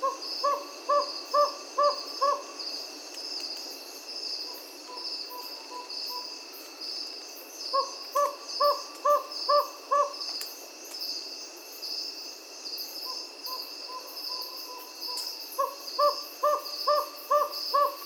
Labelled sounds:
Torotoroka Scops Owl (Otus madagascariensis)
- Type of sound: song